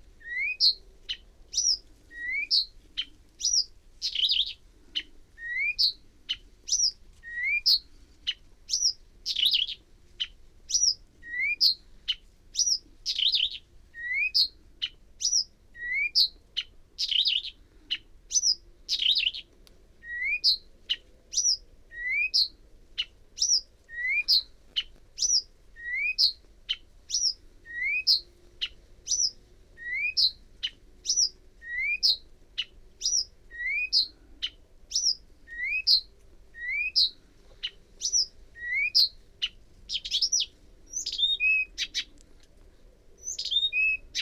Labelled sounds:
Blyth's Reed Warbler (Acrocephalus dumetorum)